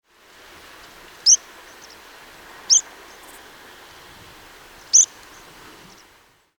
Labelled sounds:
European Rock Pipit (Anthus petrosus)
- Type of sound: flight call
- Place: Hävringe, Sweden
- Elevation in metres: 10
- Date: 2022-09-24 09:24